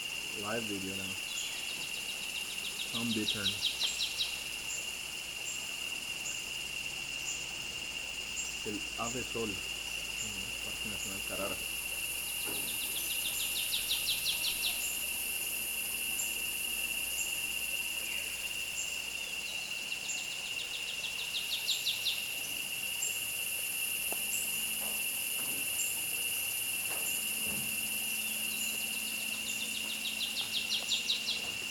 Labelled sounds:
Buff-rumped Warbler (Myiothlypis fulvicauda)
- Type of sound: song
- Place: Carara National Park, Puntarenas Province, Costa Rica
- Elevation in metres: 20
- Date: 2020-03-02 09:00